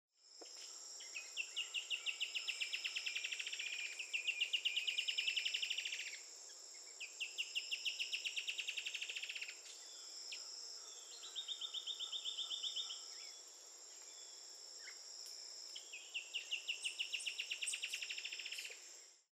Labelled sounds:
Pygmy Antwren (Myrmotherula brachyura)
- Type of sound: song
- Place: Montagne de Kaw - Roura, French Guiana
- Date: 2010-06-26 08:20